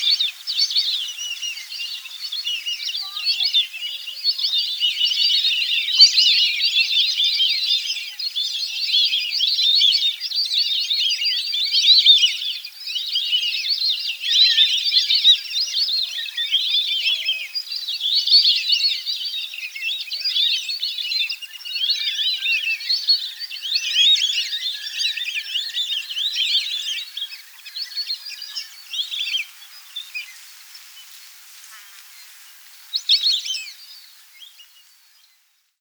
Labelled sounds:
White-faced Whistling Duck (Dendrocygna viduata)
- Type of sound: call